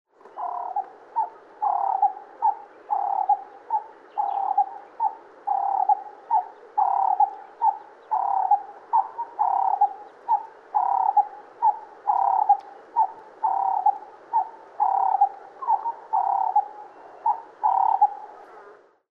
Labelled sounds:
Ring-necked Dove (Streptopelia capicola)